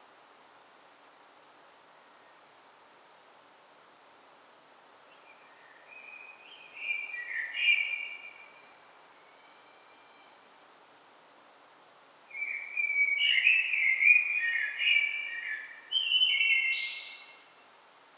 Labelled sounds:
Common Blackbird (Turdus merula)
- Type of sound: song